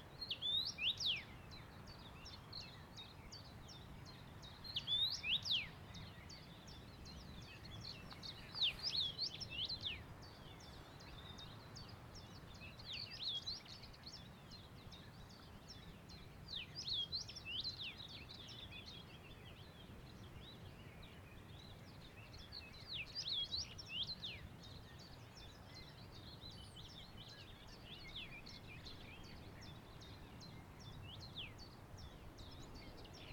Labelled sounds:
Common Rosefinch (Carpodacus erythrinus)
- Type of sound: song